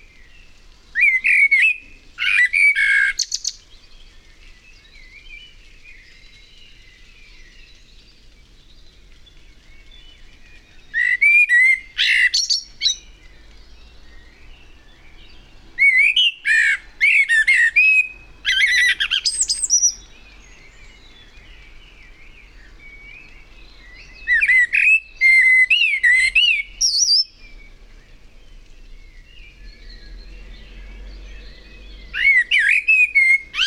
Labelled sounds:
Common Blackbird (Turdus merula)
- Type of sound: song